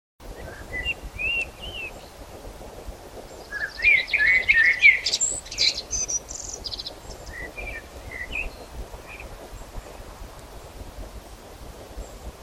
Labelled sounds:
Common Blackbird (Turdus merula)
- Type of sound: song
- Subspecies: aterrimus
- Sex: male
- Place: Kozi moghili, Strelcha, Pazardzhik Province, Bulgaria
- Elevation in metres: 650
- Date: 2015-05-23 12:49